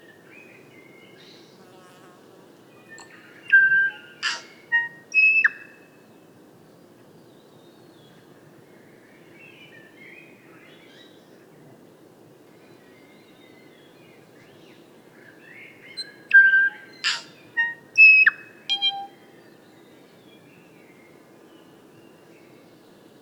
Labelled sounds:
Tui (Prosthemadera novaeseelandiae)
- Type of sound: song
- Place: Papatowai, Clutha District, Otago, New Zealand
- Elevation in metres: 20
- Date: 2016-12-06 17:30
- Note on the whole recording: Some reduction of longer intervals between phrases. Sea roar in the background